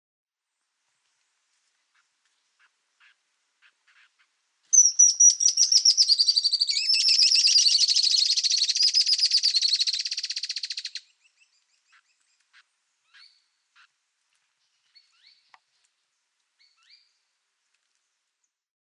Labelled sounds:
White-browed Spinetail (Hellmayrea gularis)
- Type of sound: song
- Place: Chamicero del Perijá Proaves Reserve, Cesar, Colombia
- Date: 2021-11-12 06:30
- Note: Song of a pair